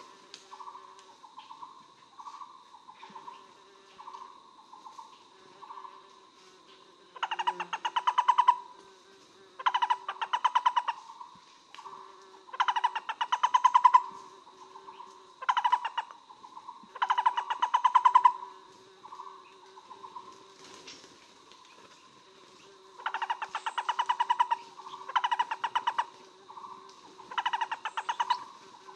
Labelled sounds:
Chinese Barbet (Psilopogon faber)
- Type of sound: song